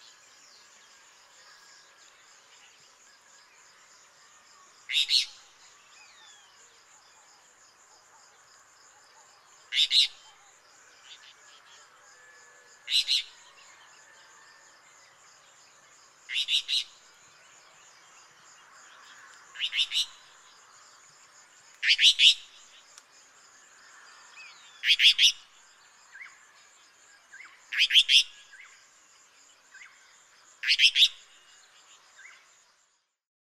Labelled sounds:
Yellow-billed Shrike (Corvinella corvina)
- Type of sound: call